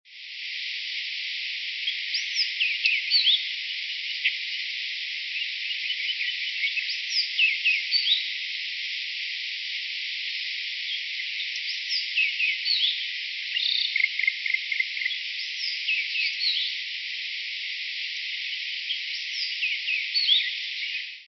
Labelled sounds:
Brown-backed Scrub Robin (Cercotrichas hartlaubi)
- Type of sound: song
- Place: Del Monte Estate (central), Thika, Kenya
- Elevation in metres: 1500
- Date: 2014-11-11 15:30
- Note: Distant bird. Heavy filtering